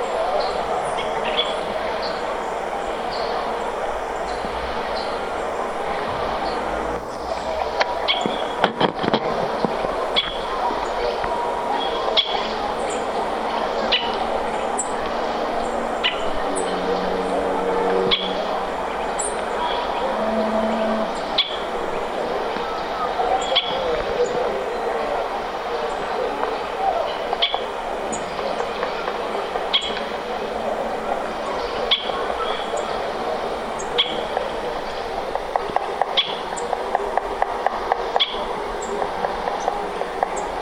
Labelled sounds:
Blue-naped Chlorophonia (Chlorophonia cyanea)
- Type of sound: song